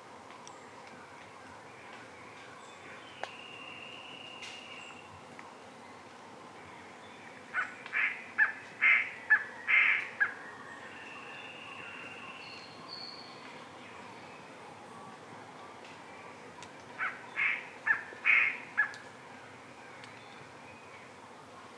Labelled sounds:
Grey Antbird (Cercomacra cinerascens)
- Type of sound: song